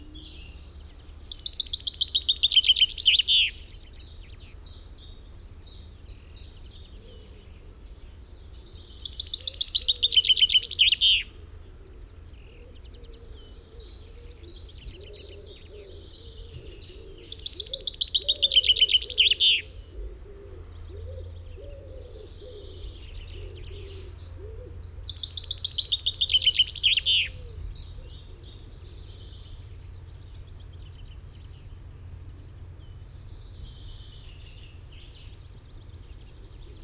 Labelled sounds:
Common Chaffinch (Fringilla coelebs)
- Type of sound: song